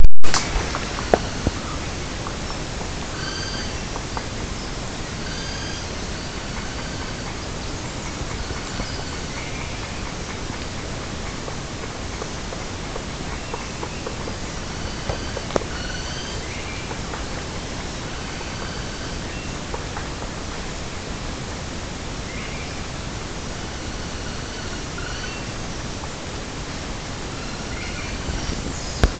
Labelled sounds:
Greater Flameback (Chrysocolaptes guttacristatus)
- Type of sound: call
- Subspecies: socialis
- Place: Mhadei Wildlife Sanctuary (near Satorem), North Goa, Goa, India
- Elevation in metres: 110
- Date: 2014-03-22 10:00
- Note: Forest type: Mixed Semi-evergreen and moist deciduous. The call is relatively clear at 0:24